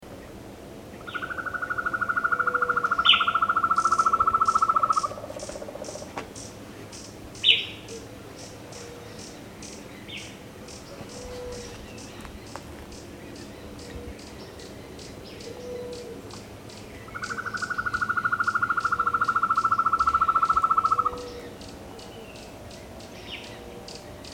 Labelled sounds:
Masked Antpitta (Hylopezus auricularis)
- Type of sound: song
- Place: Puerto Hamburgo, Riberalta, Beni, Bolivia
- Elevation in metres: 130
- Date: 2018-07-21 16:30